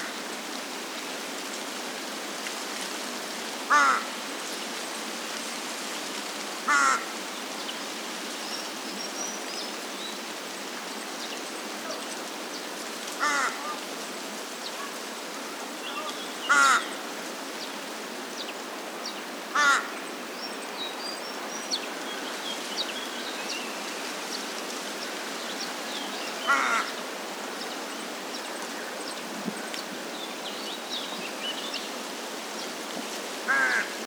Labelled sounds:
Large-billed Crow (Corvus macrorhynchos)
- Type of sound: call